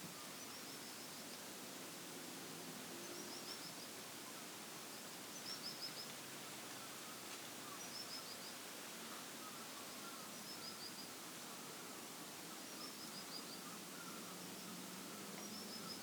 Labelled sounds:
Common Sandpiper (Actitis hypoleucos)